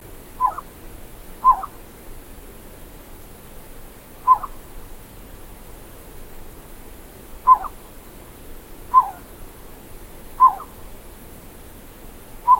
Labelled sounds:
Western Screech Owl (Megascops kennicottii)
- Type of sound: begging call, call
- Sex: female
- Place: Albion, Mendocino, California, United States
- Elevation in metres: 110
- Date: 2012-10-15 21:00
- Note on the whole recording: Natural calls, no playback. Bird was in Redwood trees (Sequoia sempervirens) at edge of forest, about 30 feet above ground. Recorded from porch of house. Sound file filtered and amplified